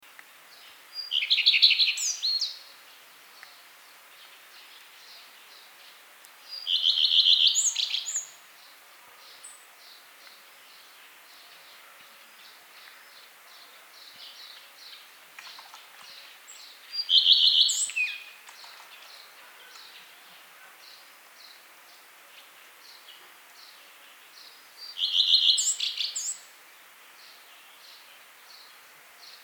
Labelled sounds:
Common Redstart (Phoenicurus phoenicurus)
- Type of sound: song
- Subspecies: phoenicurus
- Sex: male
- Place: Terelj, Erdene, Töv, Mongolia
- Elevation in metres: 1500
- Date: 2017-06-09 08:00